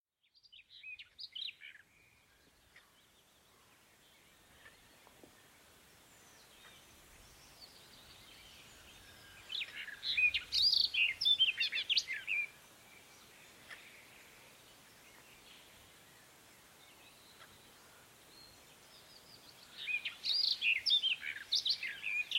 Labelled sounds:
Barred Warbler (Curruca nisoria)
- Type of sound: song
- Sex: male
- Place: Käina Parish, Hiiu maakond, Estonia
- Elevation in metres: 0
- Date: 2017-05-29 07:00